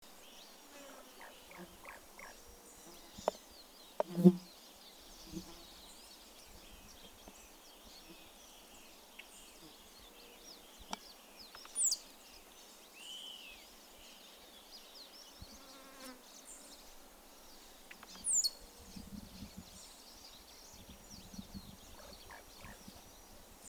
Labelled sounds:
Shiny Cowbird (Molothrus bonariensis)
- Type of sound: call
- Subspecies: bonariensis
- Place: Sucupira - Santa Cruz Cabrália, Bahia, Brazil
- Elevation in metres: 80
- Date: 2013-10-17 07:00
- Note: FCF01064 - Fonoteca Casa da Floresta